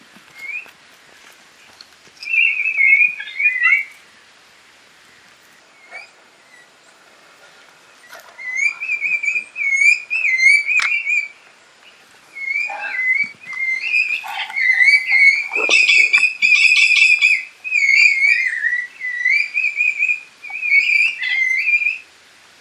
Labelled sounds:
Blue-bellied Parrot (Triclaria malachitacea)
- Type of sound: song
- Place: Antonina, Parana Pousada Vila Flor Sede Orninthos, Brazil
- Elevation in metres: 70
- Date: 2019-04-16 7:47